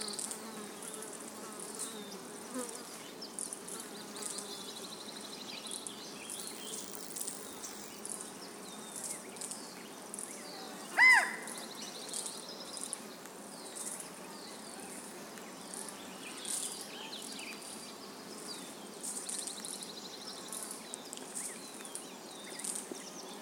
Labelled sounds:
California Quail (Callipepla californica)